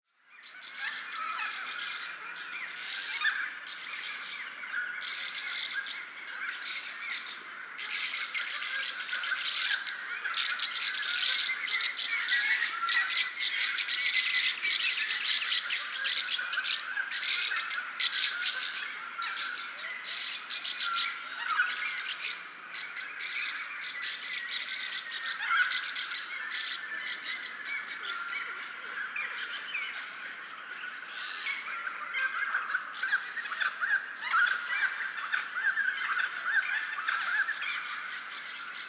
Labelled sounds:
Little Lorikeet (Parvipsitta pusilla)
- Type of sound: call, flight call
- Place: Gilgai Wetland, Pilliga, New South Wales, Australia
- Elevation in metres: 220
- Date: 2020-06-28 08:00